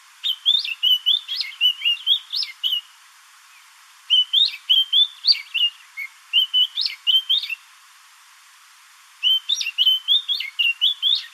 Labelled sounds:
White-browed Scrub Robin (Cercotrichas leucophrys)
- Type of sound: song
- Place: Bathurst, Eastern Cape, South Africa
- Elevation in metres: 240
- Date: 2015-04-11 08:06